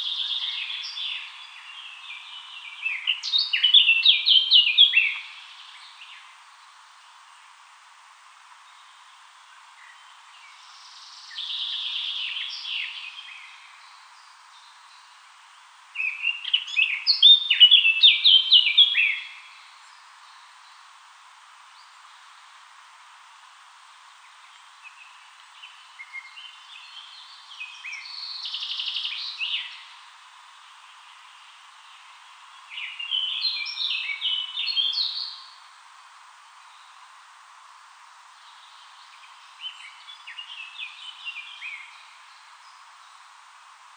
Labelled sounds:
Eurasian Blackcap (Sylvia atricapilla)
- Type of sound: song